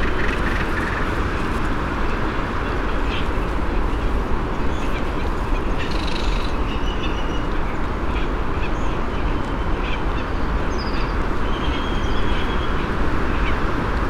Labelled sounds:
Great Frigatebird (Fregata minor)